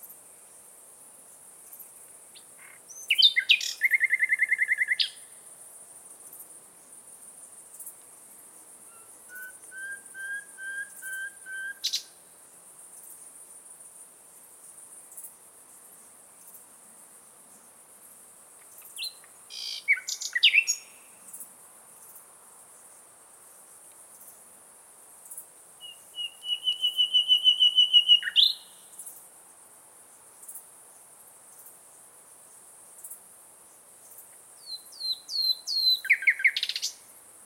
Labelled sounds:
Common Nightingale (Luscinia megarhynchos)
- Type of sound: song